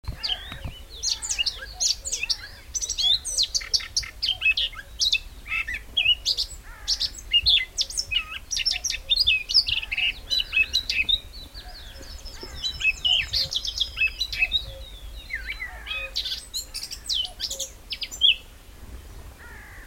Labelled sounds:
Eurasian Blackcap (Sylvia atricapilla)
- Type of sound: song
- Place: Somogysárd, Kaposvári, Somogy County, Hungary
- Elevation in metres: 51
- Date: 2017-05-29 05:30